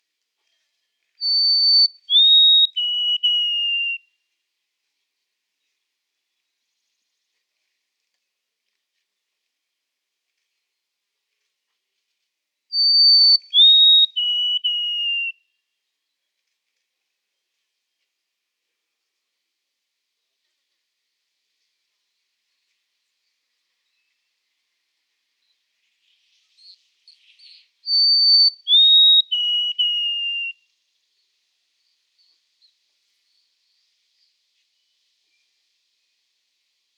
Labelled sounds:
White-throated Sparrow (Zonotrichia albicollis)
- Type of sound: song
- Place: Arrondissement de Saint-Claude (near Les Bouchoux), Jura, Bourgogne-Franche-Comté, France
- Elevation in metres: 900
- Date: 2022-06-04 15:00